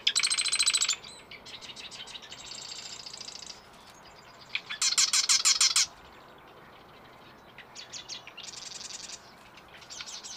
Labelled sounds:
Marsh Wren (Cistothorus palustris)